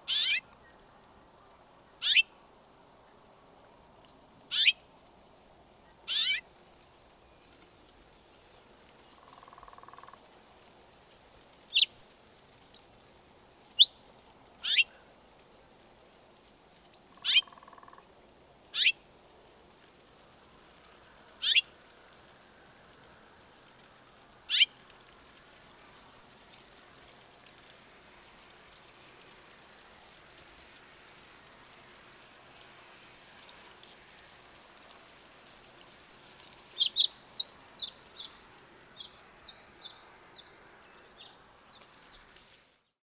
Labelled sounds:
House Finch (Haemorhous mexicanus)